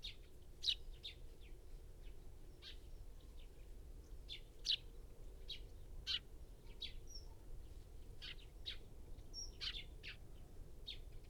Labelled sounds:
Eurasian Tree Sparrow (Passer montanus)
- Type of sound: call